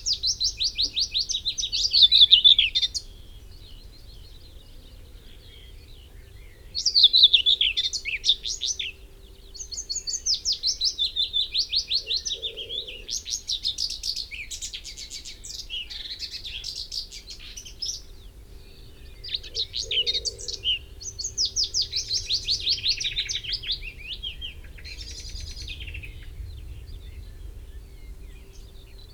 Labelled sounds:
Common Whitethroat (Curruca communis)
- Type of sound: song